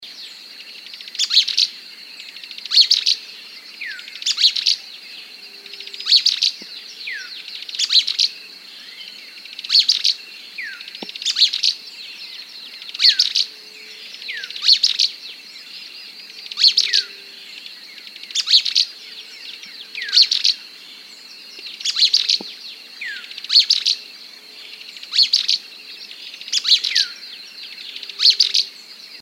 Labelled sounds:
Mouse-colored Tyrannulet (Phaeomyias murina)
- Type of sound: dawn song
- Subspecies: murina
- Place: Araripe National Forest, Crato, Ceará State, Brazil
- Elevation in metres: 900
- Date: 2006-01-11 05:15